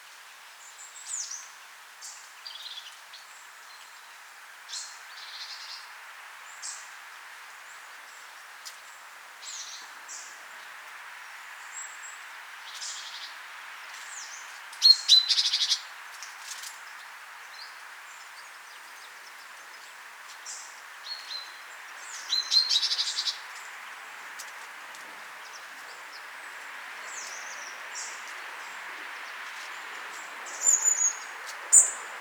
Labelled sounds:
European Crested Tit (Lophophanes cristatus)
- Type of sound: call, call like yellow-browed warbler
- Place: Lège-Cap-Ferret, Gironde, Nouvelle-Aquitaine, France
- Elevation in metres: 10
- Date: 2018-10-17 08:30